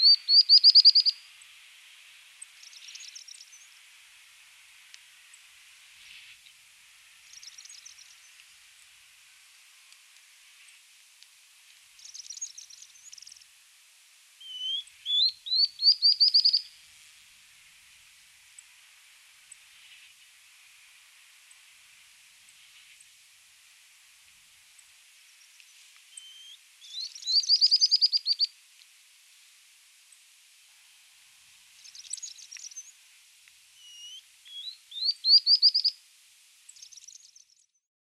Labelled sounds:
Ochre-browed Thistletail (Asthenes coryi)
- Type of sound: song